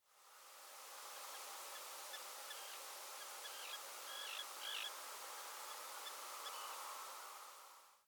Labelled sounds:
Common Tern (Sterna hirundo)
- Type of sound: nocturnal flight call
- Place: Tarnos, Landes, Nouvelle-Aquitaine, France
- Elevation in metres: 40
- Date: 2020-06-21 23:30
- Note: Filters used : high pass filter : 1000 kHz - 24dB, amplify : 15dB, fade in, fade out